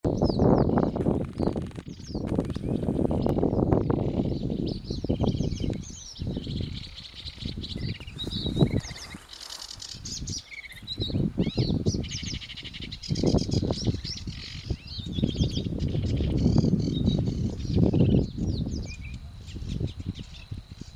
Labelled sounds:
Sedge Warbler (Acrocephalus schoenobaenus)
- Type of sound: song
- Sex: male
- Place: Toky, Pidvolochys'kyi district, Ternopil's'ka oblast, Ukraine
- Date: 2017-05-02 12:10